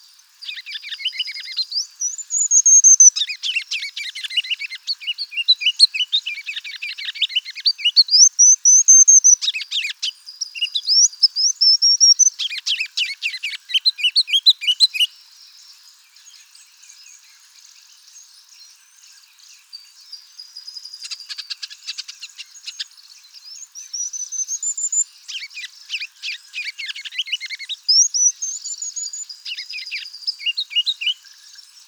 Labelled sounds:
Ruby-crowned Kinglet (Corthylio calendula)
- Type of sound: call, song, subsong
- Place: Bridgeport, Nevada County, California, United States
- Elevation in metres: 280
- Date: 2020-04-06 08:25